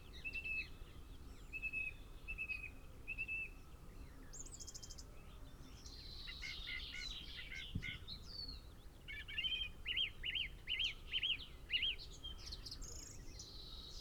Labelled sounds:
Song Thrush (Turdus philomelos)
- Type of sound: song